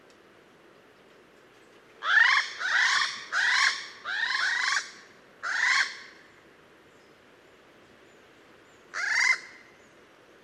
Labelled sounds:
White-necked Crow (Corvus leucognaphalus)
- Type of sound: call
- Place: Rabo de Gato, Independencia, Dominican Republic
- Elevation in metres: 400
- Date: 2016-03-15 08:00